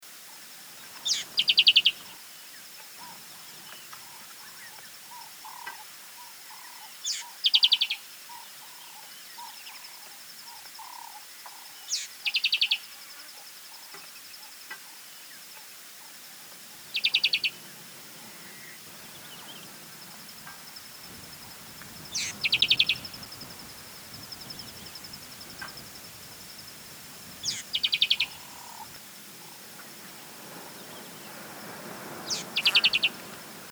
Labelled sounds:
Rattling Cisticola (Cisticola chiniana)
- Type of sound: song
- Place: Road past Engikaret, Monduli, Arusha Region, Tanzania
- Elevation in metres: 1400
- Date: 2017-11-12 09:51